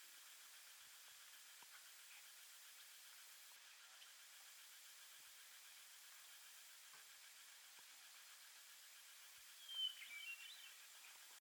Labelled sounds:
Hermit Thrush (Catharus guttatus)
- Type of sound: song